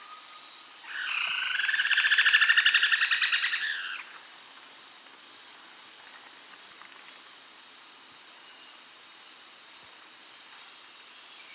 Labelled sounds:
Cinnamon-throated Woodcreeper (Dendrexetastes rufigula)
- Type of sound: song